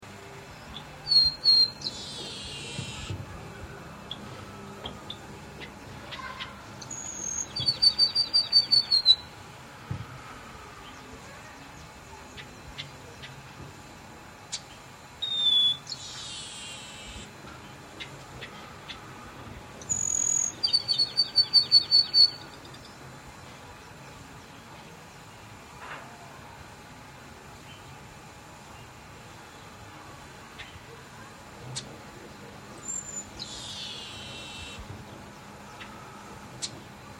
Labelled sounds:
Chestnut-capped Blackbird (Chrysomus ruficapillus)
- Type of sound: Song
- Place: Santa Cruz City, Santa Cruz, Bolivia
- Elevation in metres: 350
- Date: 2001-10-21 14:17
- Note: In open backyard habitat with small marsh